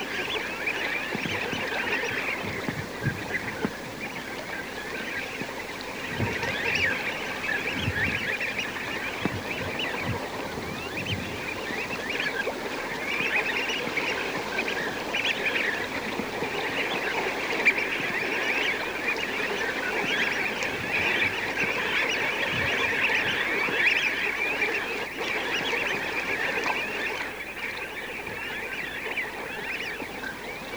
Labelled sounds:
Chiloe Wigeon (Mareca sibilatrix)
- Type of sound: call